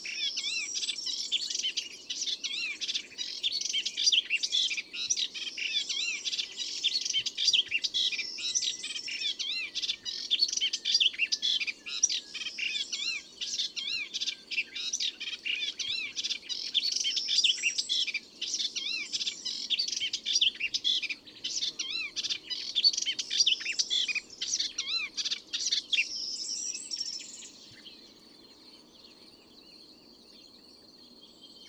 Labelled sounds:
Melodious Warbler (Hippolais polyglotta)
- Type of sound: song